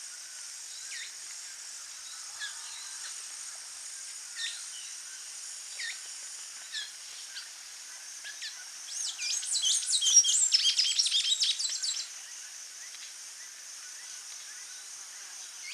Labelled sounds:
Blue-grey Tanager (Thraupis episcopus)